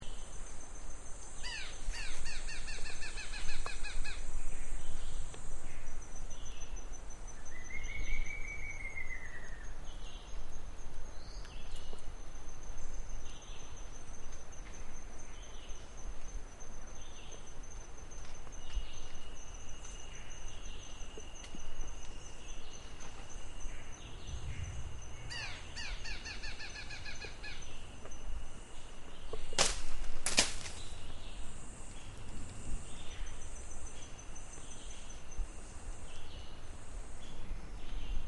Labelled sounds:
Grey-hooded Flycatcher (Mionectes rufiventris)
- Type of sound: song
- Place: Reserva Ecológica de Guapi Açu (REGUA), RJ, Brazil
- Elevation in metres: 300
- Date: 2011-11-25 11:00
- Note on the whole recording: Extended cut. Recorded from the Green Trail that heads into the higher hills of the reserve